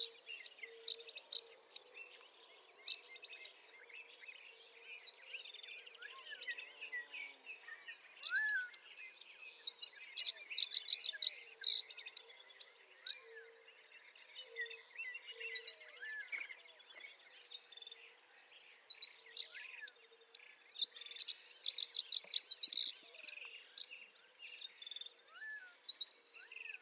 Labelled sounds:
Botteri's Sparrow (Peucaea botterii)
- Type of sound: song